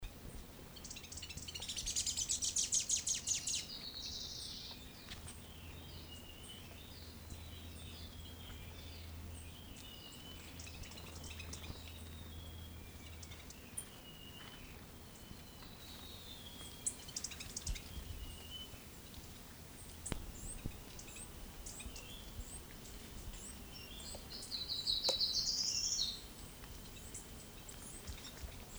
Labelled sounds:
Western Hemispingus (Sphenopsis ochracea)
- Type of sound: call, song
- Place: 9km ENE Mindo, Pichincha, Ecuador
- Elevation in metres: 2200
- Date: 1997-07-19 07:40